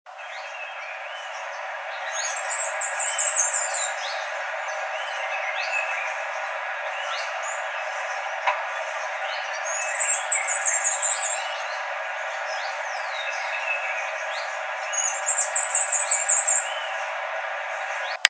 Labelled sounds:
Mountain Wren (Troglodytes solstitialis)
- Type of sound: song
- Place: Rio Blanco Reserve. Manizales. Caldas, Colombia
- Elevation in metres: 2500
- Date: 2011-01-28 08:00